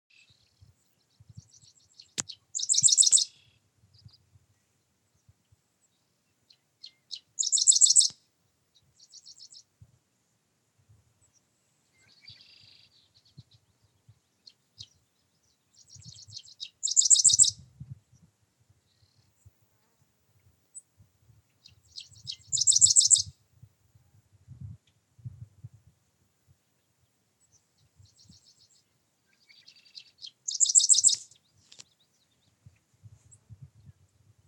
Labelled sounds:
Dickcissel (Spiza americana)
- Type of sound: song
- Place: Oak Hammock Marsh PWMA, Manitoba, Canada
- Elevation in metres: 240
- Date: 2021-07-07 18:52